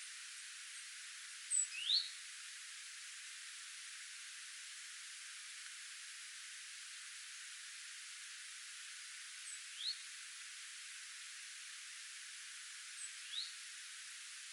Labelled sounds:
Great Tit (Parus major)
- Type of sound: call